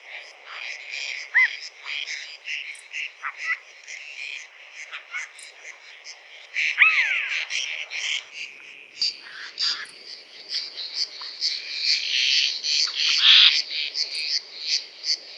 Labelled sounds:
Eurasian Jay (Garrulus glandarius)
- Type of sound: call, mimicry, song
- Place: Guzargues, Hérault, Occitanie, France
- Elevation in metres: 140
- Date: 2017-06-27 20:00
- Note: Imitation of buteo buteo